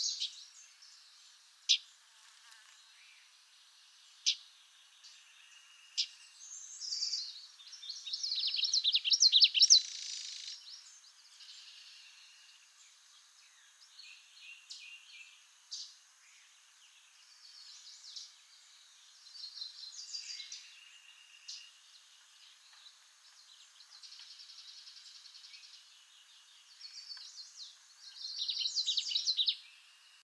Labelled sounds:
Common Yellowthroat (Geothlypis trichas)
- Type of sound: song